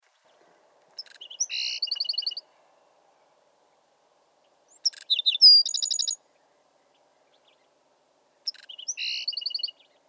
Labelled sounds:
Black-throated Sparrow (Amphispiza bilineata)
- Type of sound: dawn song
- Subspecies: deserticola
- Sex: male
- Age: adult
- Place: Whitewater Draw WA, near McNeal, Cochise Co, Arizona, United States
- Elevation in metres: 1200
- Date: 2020-05-10 04:28
- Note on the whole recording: singing before dawn (an hour before sunrise) under a large moon; not seen